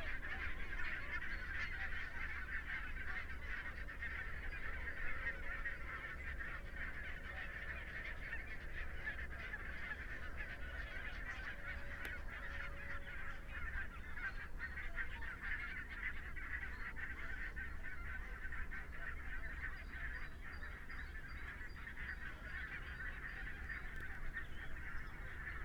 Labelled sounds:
Barnacle Goose (Branta leucopsis)